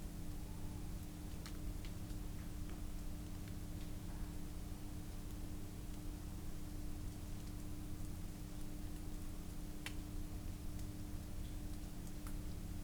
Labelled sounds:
Tawny Owl (Strix aluco)
- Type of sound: call